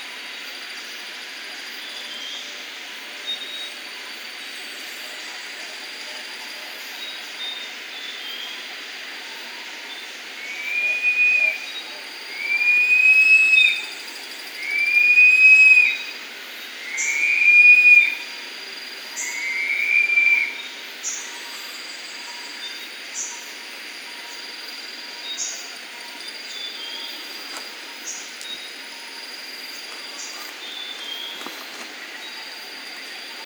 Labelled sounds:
Crested Partridge (Rollulus rouloul)
- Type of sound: song